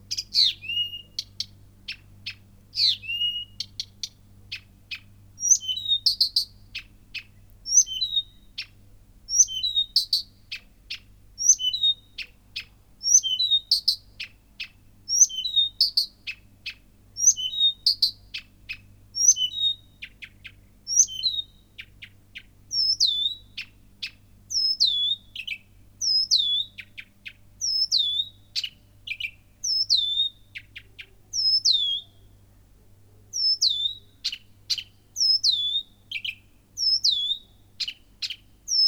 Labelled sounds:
Blyth's Reed Warbler (Acrocephalus dumetorum)